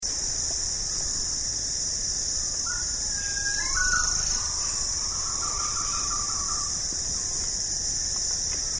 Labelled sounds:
Sula Megapode (Megapodius bernsteinii)
- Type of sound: song
- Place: north of Kawalu, Peleng (site 1), Indonesia
- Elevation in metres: 50
- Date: 2011-06-27 08:24
- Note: single song phrase -the interval between calls was up to five minutes. Bird not seen calling but a pair came into playback